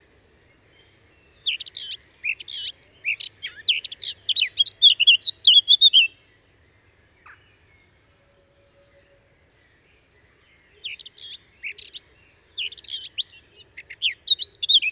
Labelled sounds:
Eurasian Blackcap (Sylvia atricapilla)
- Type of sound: song
- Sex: male
- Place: near Capheaton, Northumberland, England, United Kingdom
- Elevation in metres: 190
- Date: 1998-05-09 08:30
- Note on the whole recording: song; unmodified recording